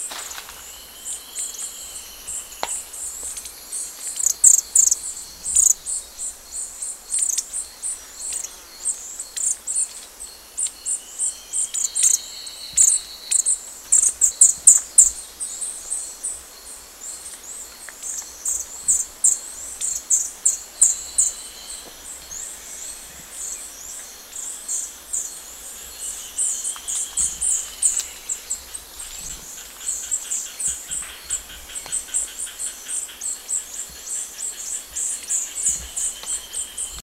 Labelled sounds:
Spectacled Tetraka (Xanthomixis zosterops)
- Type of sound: call